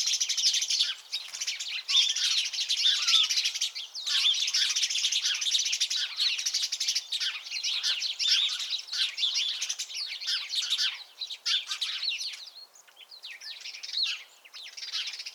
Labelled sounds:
House Sparrow (Passer domesticus)
- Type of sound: song